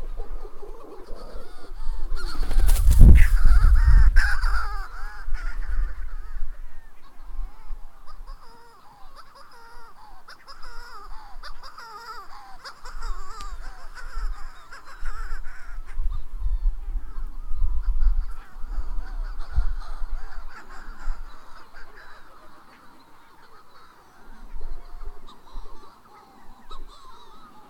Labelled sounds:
Manx Shearwater (Puffinus puffinus)